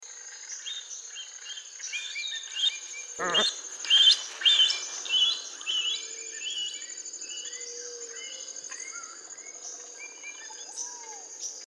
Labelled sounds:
Orinoco Goose (Neochen jubata)
- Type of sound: call
- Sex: female, male
- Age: adult
- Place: RN Chuchini, Beni Department, Bolivia
- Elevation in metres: 150
- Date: 2021-11-10 06:04
- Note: pair in flight, one giving the 'whistles', one the 'moan'